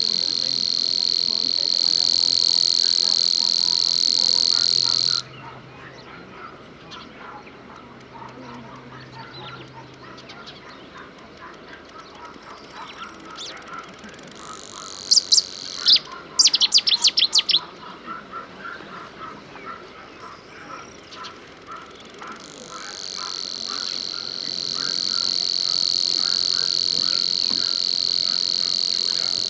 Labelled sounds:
Savi's Warbler (Locustella luscinioides)
- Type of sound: song